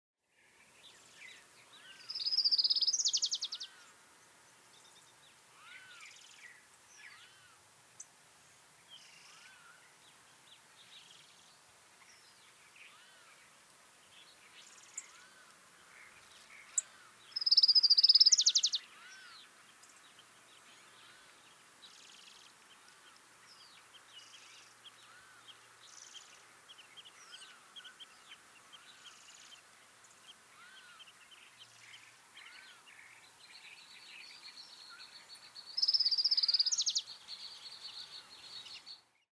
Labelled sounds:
Orange-crowned Warbler (Leiothlypis celata)
- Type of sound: call, song
- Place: Kitchen Creek Rd (north section) Cleveland National Forest, San Diego Co, California, United States
- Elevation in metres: 1600
- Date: 2012-03-15 10:51